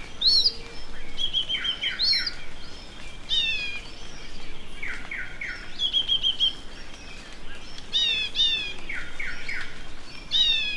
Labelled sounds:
Orange-bellied Euphonia (Euphonia xanthogaster)
- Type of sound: song